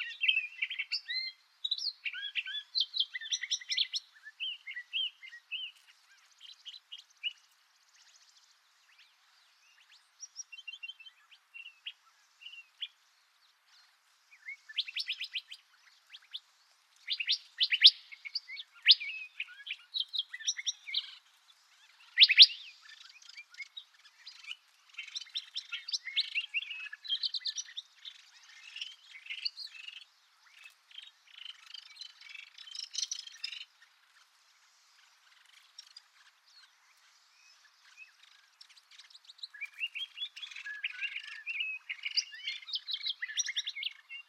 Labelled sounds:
Curve-billed Thrasher (Toxostoma curvirostre)
- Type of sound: call